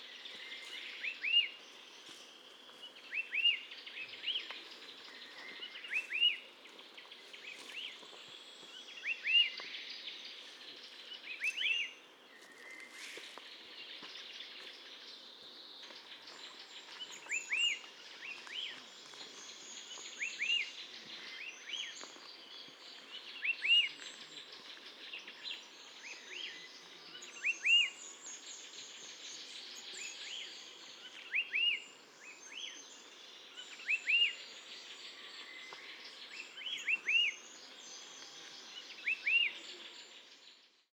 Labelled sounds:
Red-tailed Vanga (Calicalicus madagascariensis)
- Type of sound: call